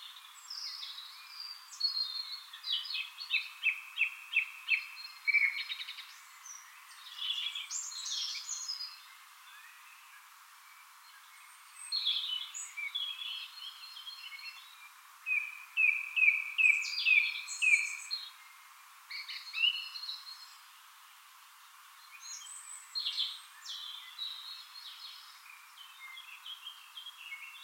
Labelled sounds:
Song Thrush (Turdus philomelos)
- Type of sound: song